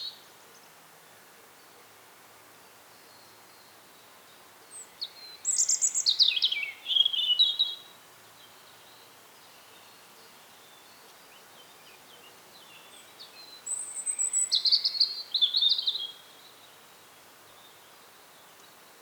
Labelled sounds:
European Robin (Erithacus rubecula)
- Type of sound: song